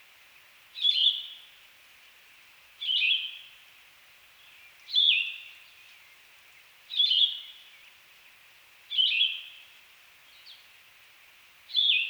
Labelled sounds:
Yellow-throated Vireo (Vireo flavifrons)
- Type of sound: song